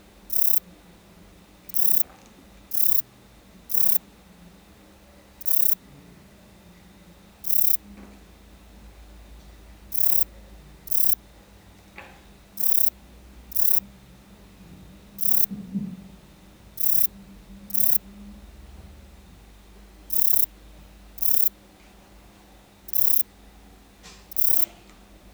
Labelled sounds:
Pterolepis pedata
- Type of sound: calling song